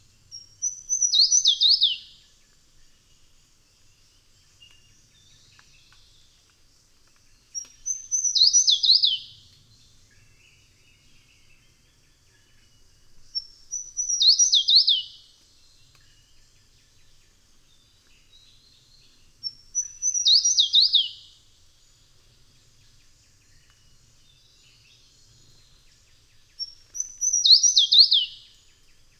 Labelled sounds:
Limestone Leaf Warbler (Phylloscopus calciatilis)
- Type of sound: song
- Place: Phong Nha-Ke Bang National Park, Quang Binh Province, Central Annam, Vietnam